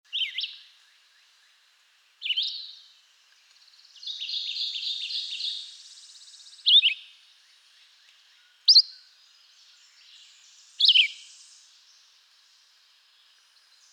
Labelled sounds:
Red-eyed Vireo (Vireo olivaceus)
- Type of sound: song
- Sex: male
- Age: adult
- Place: McCormack Lake, Mark Twain NF, MO, United States
- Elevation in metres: 180
- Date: 2023-05-11 09:15
- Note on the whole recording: different from recorded previously (a neighbor at 0911 hours); changing song volume and trees a couple of times